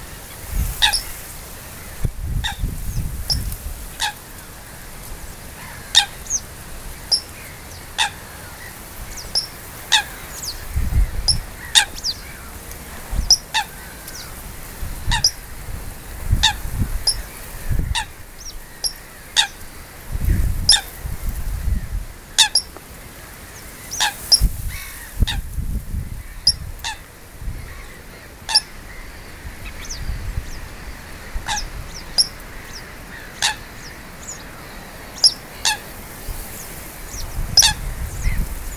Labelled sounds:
Eurasian Coot (Fulica atra)